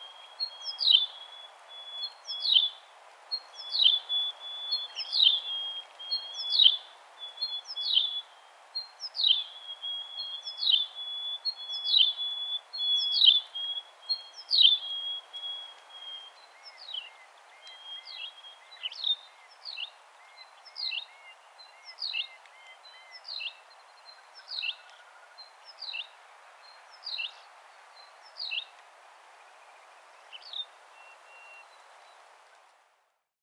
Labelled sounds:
Chirruping Wedgebill (Psophodes cristatus)
- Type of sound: song